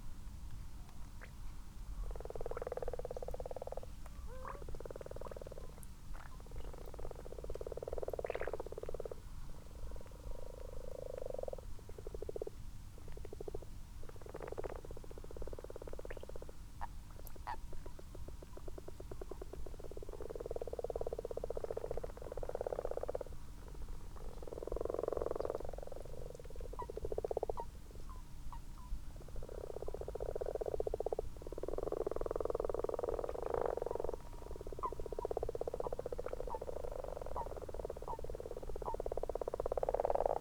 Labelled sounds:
Common Frog (Rana temporaria)
- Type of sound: advertisement call